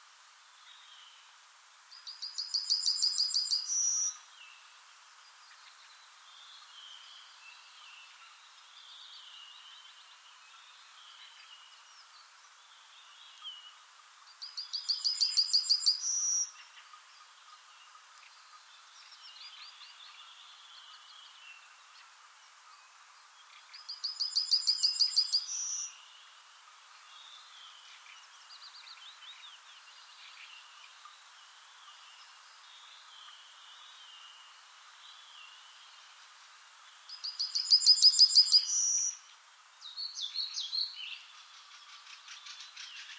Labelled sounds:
Yellowhammer (Emberiza citrinella)
- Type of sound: song